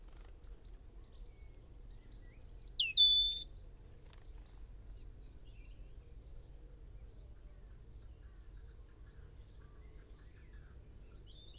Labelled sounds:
European Robin (Erithacus rubecula)
- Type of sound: song
- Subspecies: melophilus
- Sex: male
- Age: adult
- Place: Ryedale District, (near West Lutton), North Yorkshire, England, United Kingdom
- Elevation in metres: 100
- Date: 2021-04-18 06:01
- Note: Robin song ... dpa 4060s in parabolic to MxPre3 ... not edited ... background noise